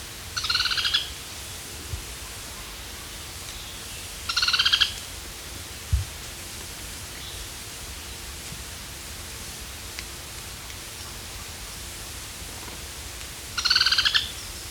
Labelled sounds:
Blackish-headed Spinetail (Synallaxis tithys)
- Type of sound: song